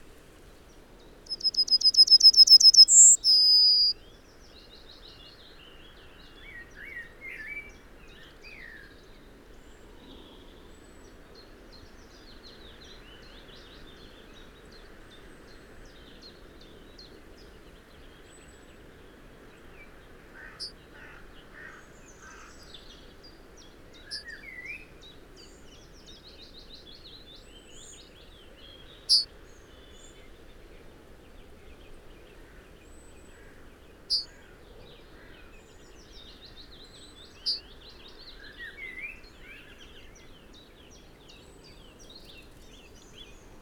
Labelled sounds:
Yellowhammer (Emberiza citrinella)
- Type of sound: song